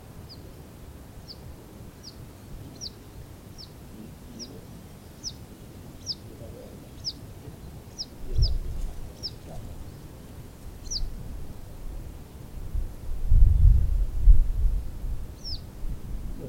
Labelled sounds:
Western Yellow Wagtail (Motacilla flava)
- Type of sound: flight call
- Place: Tessenderlo, Limburg, Vlaanderen, Belgium
- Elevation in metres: 30
- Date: 2017-09-10 08:53
- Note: Migration Count